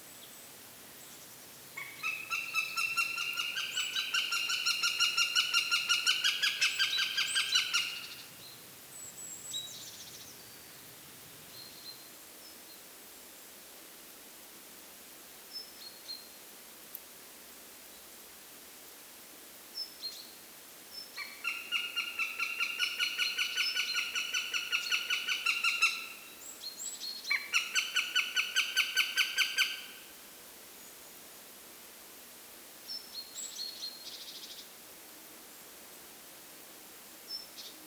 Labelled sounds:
Northern Goshawk (Accipiter gentilis)
- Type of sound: song
- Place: Gazeran, Yvelines, Île-de-France, France
- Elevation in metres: 180
- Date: 2021-02-13 08:00